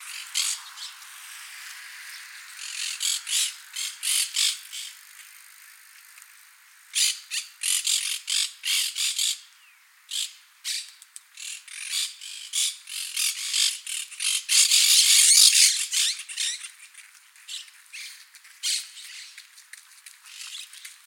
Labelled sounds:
Monk Parakeet (Myiopsitta monachus)
- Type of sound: alarm call, flight call
- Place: Casa de Campo, Madrid, Spain
- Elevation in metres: 600
- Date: 2020-02-23 11:00